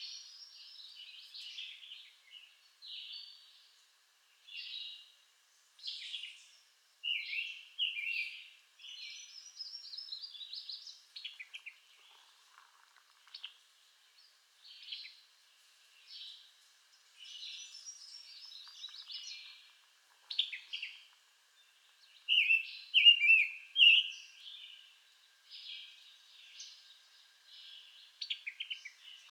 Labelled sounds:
Summer Tanager (Piranga rubra)
- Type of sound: song